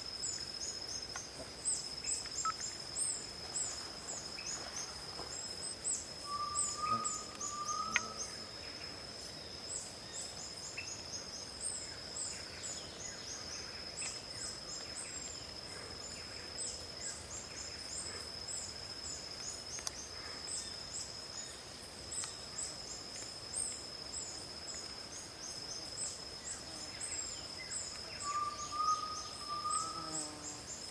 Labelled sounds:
Reddish Hermit (Phaethornis ruber)
- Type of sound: song